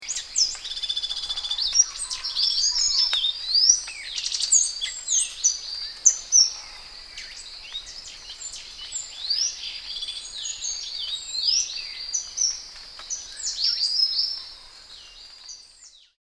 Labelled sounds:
Lemon-throated Leaf Warbler (Phylloscopus cebuensis)
- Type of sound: song
- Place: Hamut, Baliuag, Sierra Madre Mountains, Luzon, Philippines
- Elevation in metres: 800